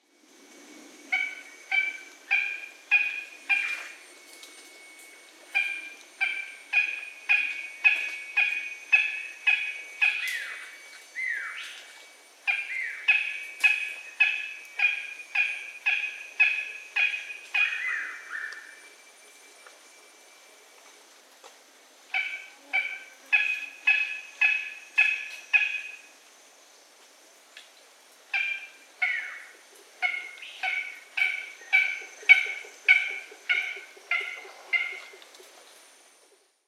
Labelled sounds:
Greater Racket-tailed Drongo (Dicrurus paradiseus)
- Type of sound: call
- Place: Ko Tarutao, Tarutao National Marine Park, Thailand
- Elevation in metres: 60
- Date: 2016-04-17 17:30